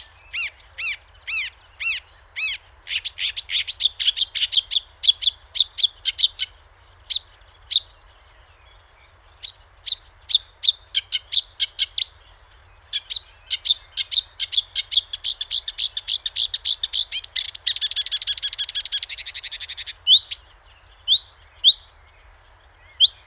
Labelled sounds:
Marsh Warbler (Acrocephalus palustris)
- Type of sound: song